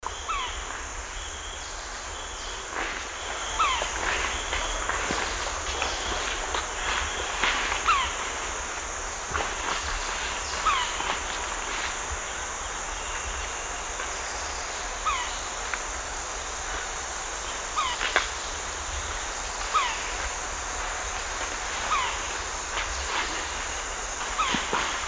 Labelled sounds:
Dusky-chested Flycatcher (Myiozetetes luteiventris)
- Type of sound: call
- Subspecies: septentrionalis
- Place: Fredberg logging road, Sipaliwini, Suriname
- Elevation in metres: 90
- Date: 2019-07-28 09:31